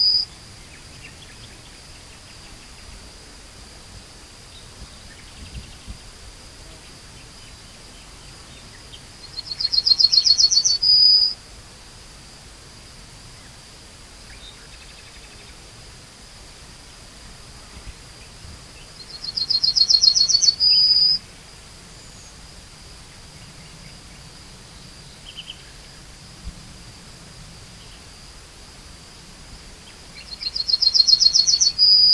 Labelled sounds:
Yellowhammer (Emberiza citrinella)
- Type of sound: song